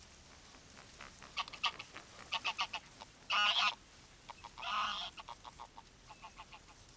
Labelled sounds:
Greylag Goose (Anser anser)
- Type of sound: call
- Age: adult
- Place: Gmina Osieczna (near Wojnowice), leszczyński, Wielkopolskie, Poland
- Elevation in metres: 70
- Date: 2021-04-03 11:15
- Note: Lake (57 ha). Recorder Zoom H1n. No edit